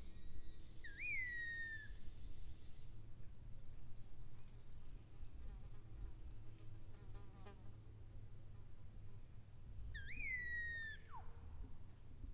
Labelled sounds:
Cinnamon Attila (Attila cinnamomeus)
- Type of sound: call